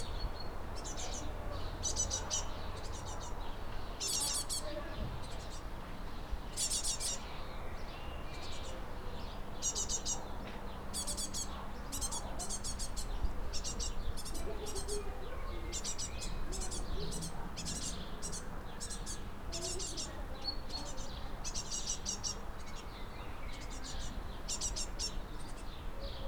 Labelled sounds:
Great Tit (Parus major)
- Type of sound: begging call, call
- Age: juvenile
- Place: Leszno, Leszno, wielkopolskie, Poland
- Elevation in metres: 100
- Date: 2020-07-07 15:07